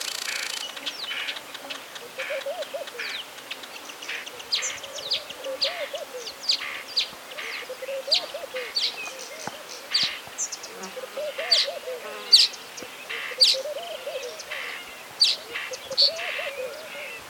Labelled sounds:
Common Whitethroat (Curruca communis)
- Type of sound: alarm call
- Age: adult
- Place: City of Matlosana, Southern DC, North West, South Africa
- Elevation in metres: 1500
- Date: 2020-01-16 06:30
- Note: Bird calling repeatedly from thick bush